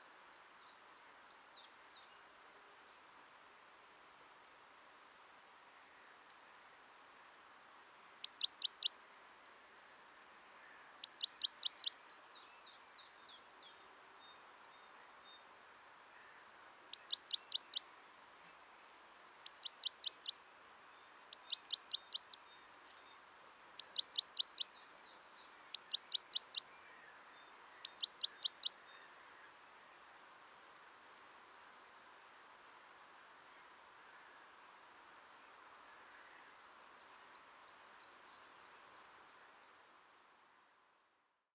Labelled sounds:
Eurasian Penduline Tit (Remiz pendulinus)
- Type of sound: song